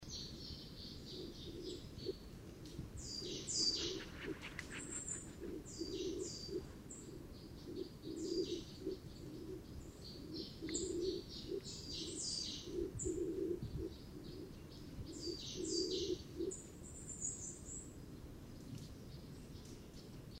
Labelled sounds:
Bolle's Pigeon (Columba bollii)
- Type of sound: song
- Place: Tenerife (near Los Silos), Santa Cruz de Tenerife, Canarias, Spain
- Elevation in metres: 1000
- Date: 2020-02-19 08:00